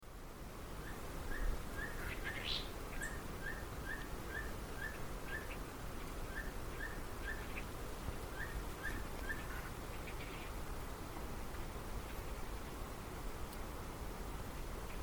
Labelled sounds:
Cape Batis (Batis capensis)
- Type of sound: song
- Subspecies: dimorpha
- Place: Zomba plateau, Malawi
- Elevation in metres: 1650
- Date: 2010-03-28 08:30
- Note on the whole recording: Malawi Batis, B. (c.) dimorpha